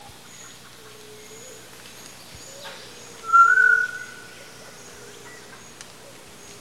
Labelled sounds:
Thicket Tinamou (Crypturellus cinnamomeus)
- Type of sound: song
- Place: Rancho Cielito, Tamaulipas, Mexico
- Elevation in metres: 100
- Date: 2000-06-03 16:00
- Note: ID certainty 100%. (Archiv. tape 102 side B track 28 seq. A)